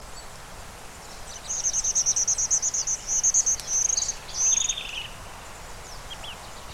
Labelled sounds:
Tropical Kingbird (Tyrannus melancholicus)
- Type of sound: call
- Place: Arraial do Cabo, Rio de Janeiro, Brazil
- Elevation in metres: 0
- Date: 2004-07-27 07:15
- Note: ID certainty 90%. (Archiv. tape 324 side B track 23 seq. A)